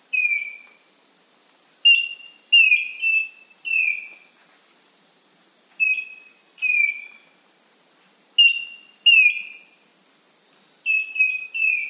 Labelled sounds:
Chestnut-backed Antbird (Poliocrania exsul)
- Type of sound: song